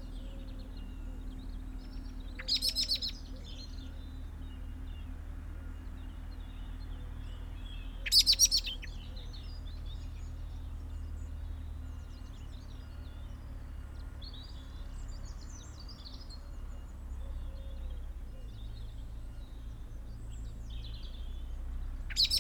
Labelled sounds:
Common Blackbird (Turdus merula)